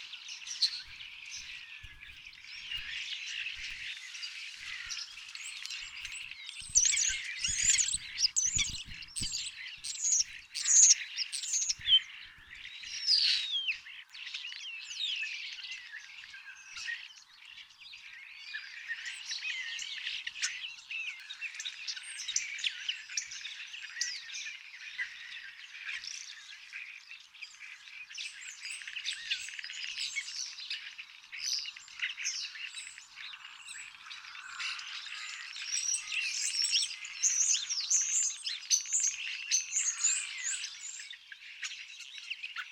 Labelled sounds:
Common Starling (Sturnus vulgaris)